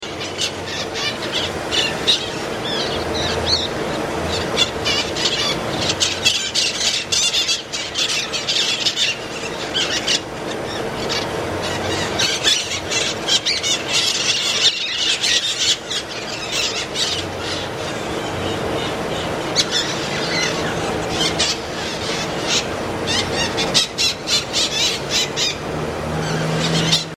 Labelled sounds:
Finsch's Parakeet (Psittacara finschi)
- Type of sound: call
- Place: Changuinola, Bocas del Toro Province, Panama
- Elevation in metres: 10
- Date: 2008-08-18 18:00
- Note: Roosting birds outside my hotel, an A/C unit audible in the background